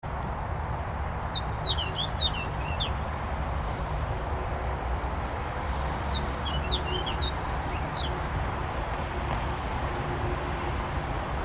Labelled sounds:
Common Whitethroat (Curruca communis)
- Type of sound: song
- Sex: male
- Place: Toulouse, Haute-Garonne, Midi-Pyrénées, France
- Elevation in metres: 150
- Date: 2015-06-15 08:30
- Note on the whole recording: Tertiary activity area with parks and scattered trees (oaks, willows, poplars ...) near a road device. The male bird sang perched atop different trees. Same bird than XC252752. Cloudy weather